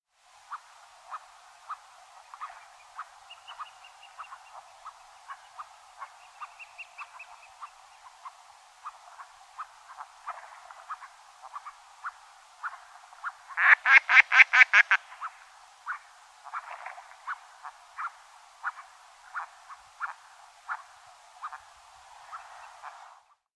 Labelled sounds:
Crested Duck (Lophonetta specularioides)
- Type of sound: call
- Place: Pomacocha Lake, Junín, Peru
- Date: 2008-08-08 07:15
- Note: ID certainty 100%. (Archiv. tape 539 side A track 18 seq. A)